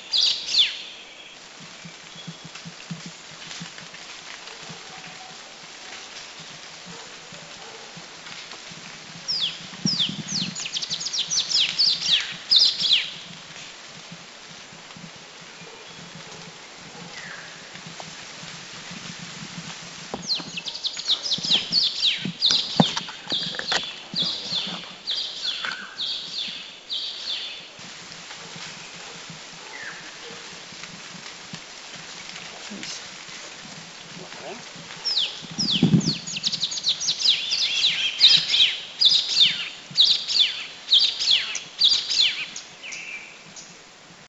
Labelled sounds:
Blackish Cuckooshrike (Edolisoma coerulescens)